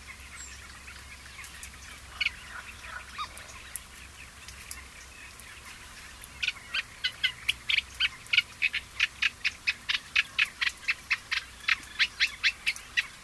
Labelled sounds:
Eurasian Reed Warbler (Acrocephalus scirpaceus)
- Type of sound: song